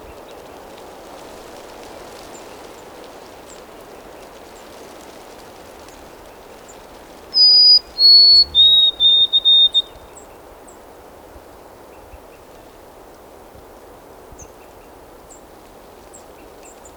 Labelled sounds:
White-throated Sparrow (Zonotrichia albicollis)
- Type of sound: song